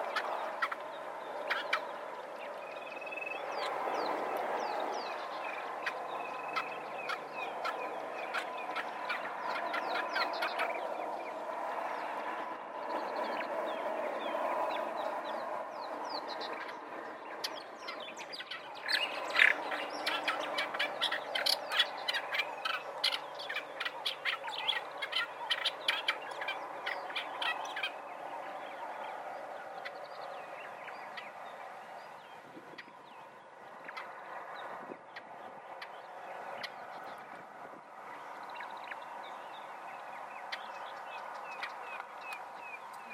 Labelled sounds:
Olive-tree Warbler (Hippolais olivetorum)
- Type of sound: song